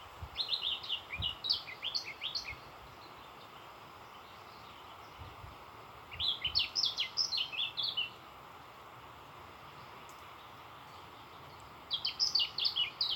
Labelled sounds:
Lemon-bellied Flyrobin (Microeca flavigaster)
- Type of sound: dawn song